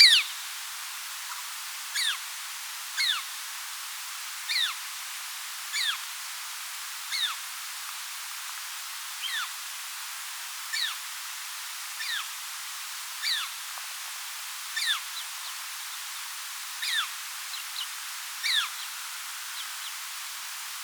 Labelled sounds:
Gilded Flicker (Colaptes chrysoides)
- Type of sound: call